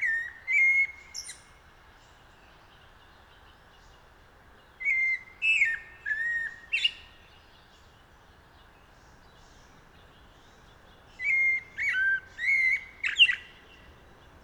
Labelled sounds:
Rufous-backed Thrush (Turdus rufopalliatus)
- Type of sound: song